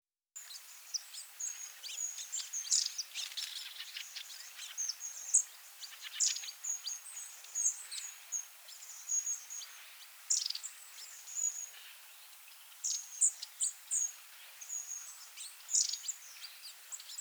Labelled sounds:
Long-tailed Tit (Aegithalos caudatus)
- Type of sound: call, flight call
- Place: Zellsee S, Weilheim-Schongau (near Wessobrunn), Oberbayern, Bayern, Germany
- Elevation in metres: 600
- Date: 2019-10-18 8:49
- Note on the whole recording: 11 birds come flying and pass through big Willow trees. In the background calls of a fox